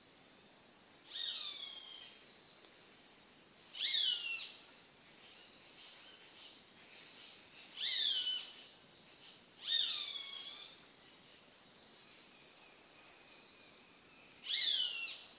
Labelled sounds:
Roadside Hawk (Rupornis magnirostris)
- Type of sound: call